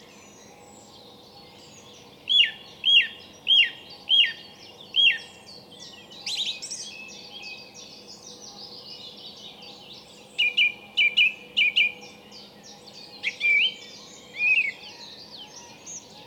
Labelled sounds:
Song Thrush (Turdus philomelos)
- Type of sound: song